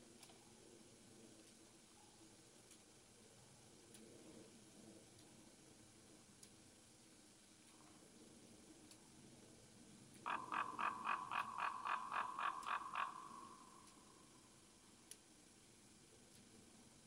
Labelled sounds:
Great Spotted Woodpecker (Dendrocopos major)